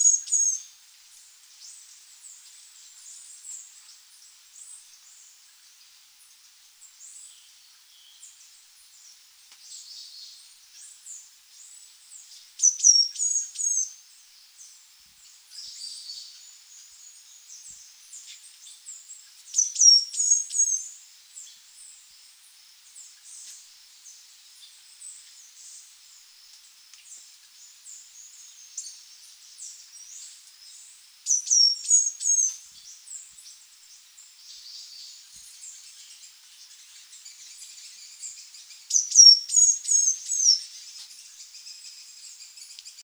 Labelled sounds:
Chestnut-headed Tanager (Thlypopsis pyrrhocoma)
- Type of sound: song